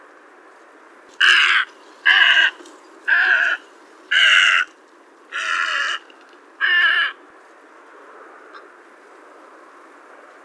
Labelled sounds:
Little Egret (Egretta garzetta)
- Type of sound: alarm call, flight call
- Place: Orbetello, Provincia di Grosseto, Toscana, Italy
- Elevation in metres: 0
- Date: 2017-02-23 13:00